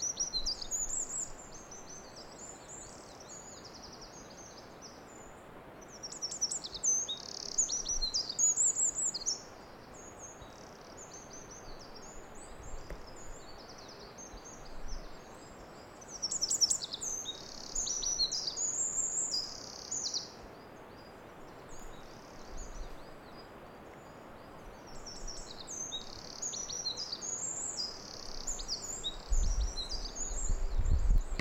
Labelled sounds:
Eurasian Wren (Troglodytes troglodytes)
- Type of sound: song